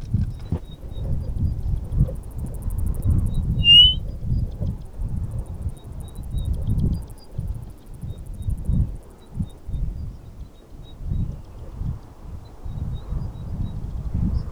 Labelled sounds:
Cape Longclaw (Macronyx capensis)
- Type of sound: call
- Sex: male
- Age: adult
- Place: The Willows, Bloemfontein, Municipality, Free State, South Africa
- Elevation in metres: 1300
- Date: 2023-11-19 09:30